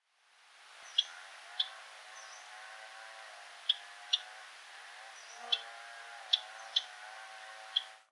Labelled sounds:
Radde's Warbler (Phylloscopus schwarzi)
- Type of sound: call
- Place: Nam Mang 3, Phou Khao Khouay NP, Vientiane Province, Laos
- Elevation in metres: 800
- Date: 2023-02-05 07:10